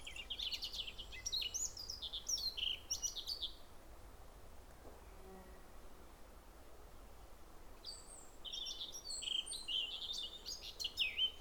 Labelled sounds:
Eurasian Blackcap (Sylvia atricapilla)
- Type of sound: song